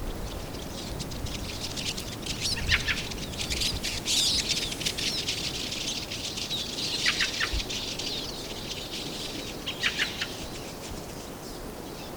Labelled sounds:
Eurasian Siskin (Spinus spinus)
- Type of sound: call, flight call
- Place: Sundische Wiesen, Mecklenburg-Vorpommern, Germany
- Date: 2006-12-23